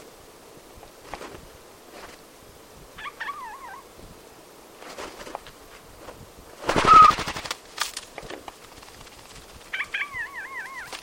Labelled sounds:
Siberian Jay (Perisoreus infaustus)
- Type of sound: call